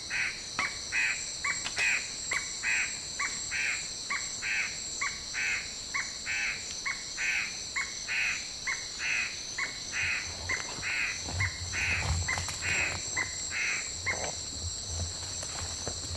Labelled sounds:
Grey Antbird (Cercomacra cinerascens)